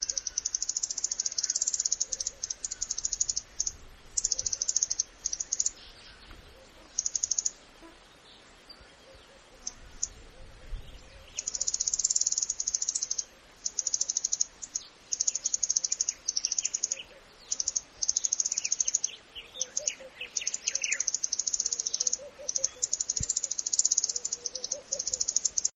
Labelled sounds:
Neddicky (Cisticola fulvicapilla)
- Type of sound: call
- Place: Klerksdorp, Southern DC, North West, South Africa
- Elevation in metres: 1400
- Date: 2014-02-18 08:30
- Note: Other call ofbird